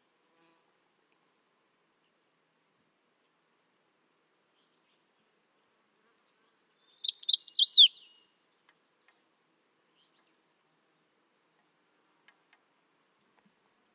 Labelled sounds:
Magnolia Warbler (Setophaga magnolia)
- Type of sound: song